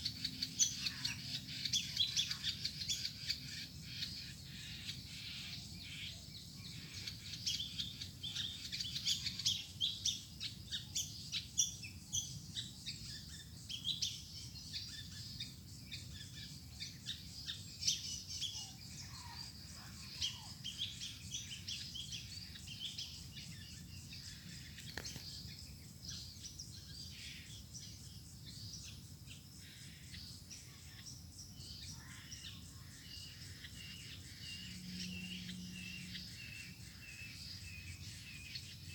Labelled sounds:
Bar-breasted Honeyeater (Ramsayornis fasciatus)
- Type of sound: call